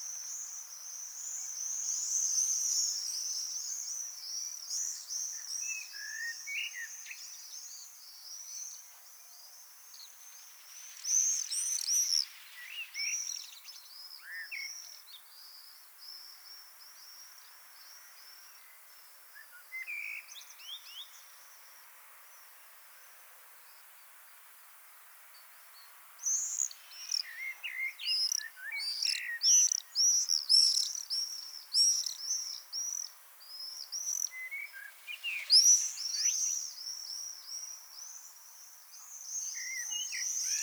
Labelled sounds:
Common Swift (Apus apus)
- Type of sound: flight call